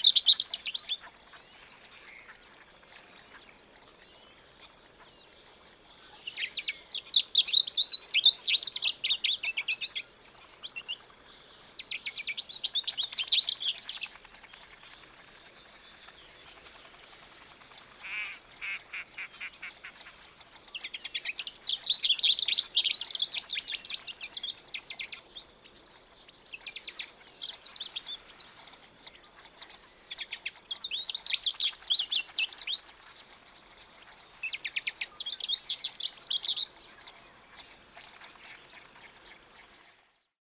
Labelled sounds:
American Goldfinch (Spinus tristis)
- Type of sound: song